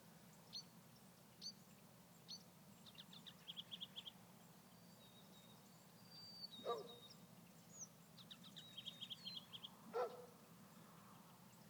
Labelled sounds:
Harris's Sparrow (Zonotrichia querula)
- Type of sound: alarm call, call
- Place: 9 Robinson Rd, Caddo Parish, Louisiana, United States
- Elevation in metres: 50
- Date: 2012-12-06 16:30
- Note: Lone adult male perched along weedy fence-row, then small shrubby tree. Wintering. Habitat open agricultural. Same as XC209846